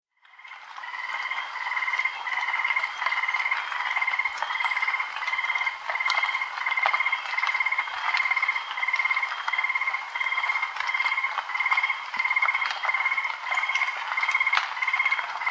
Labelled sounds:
Tatama Tapaculo (Scytalopus alvarezlopezi)
- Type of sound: song
- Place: RNA Las Tangaras near Carmen del Atrato, Antioquia, Colombia
- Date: 2011-02-09 07:00